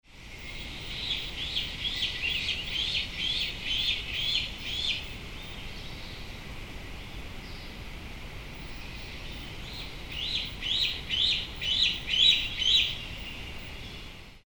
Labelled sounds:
Bald Eagle (Haliaeetus leucocephalus)
- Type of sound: call
- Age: nestling
- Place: Fortson Mill Rd, Snohomish Co., WA, United States
- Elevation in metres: 139
- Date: 2009-06-25 6:15